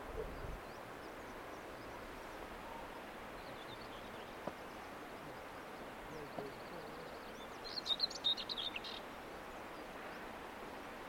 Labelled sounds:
Common Whitethroat (Curruca communis)
- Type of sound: song